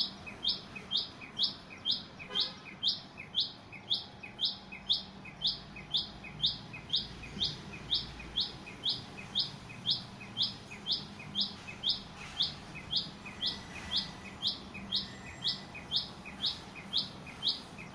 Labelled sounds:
Common Tailorbird (Orthotomus sutorius)